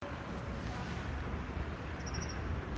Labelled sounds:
Ferruginous Pygmy Owl (Glaucidium brasilianum)
- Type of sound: call
- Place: Caseros 550 (near Córdoba), Capital, Córdoba, Argentina
- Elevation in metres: 400
- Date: 2014-09-17 00:30
- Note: Dos individuos haciendo este canto